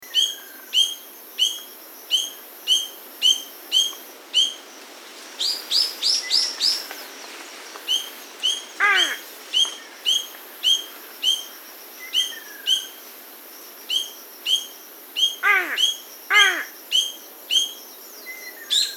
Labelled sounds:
Brown-eared Bulbul (Hypsipetes amaurotis)
- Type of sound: call
- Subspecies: stejnegeri
- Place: Ishigaki (2), Okinawa Prefecture, Japan
- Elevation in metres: 10
- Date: 2013-06-11 15:35